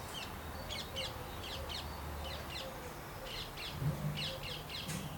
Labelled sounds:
Rose-ringed Parakeet (Psittacula krameri)
- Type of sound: call
- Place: Choisy-le-Roi, Val-de-Marne, Île-de-France, France
- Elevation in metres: 40
- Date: 2021-03-26 08:00